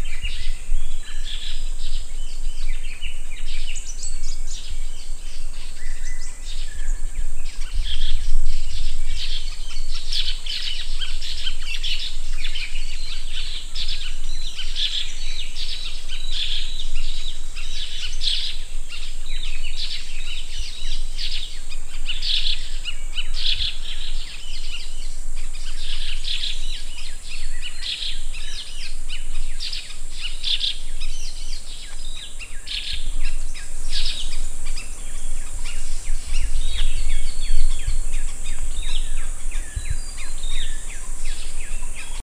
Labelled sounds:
Sultan Tit (Melanochlora sultanea)
- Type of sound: call